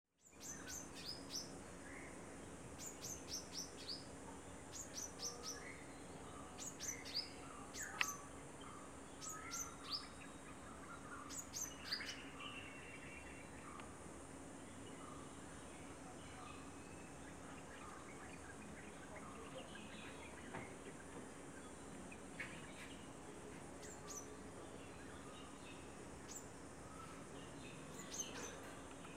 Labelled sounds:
Vigors's Sunbird (Aethopyga vigorsii)
- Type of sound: call, song
- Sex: male
- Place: Bardez (near Penha de França), North Goa, Goa, India
- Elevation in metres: 40
- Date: 2019-04-28 16:50
- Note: Audio extracted from video. Bird was seen feeding on nectar from very big flowers by puncturing it at the base